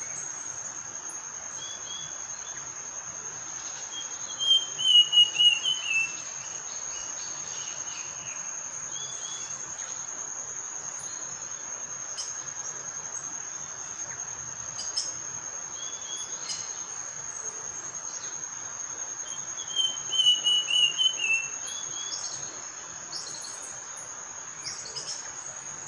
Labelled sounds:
Blue-black Grosbeak (Cyanoloxia cyanoides)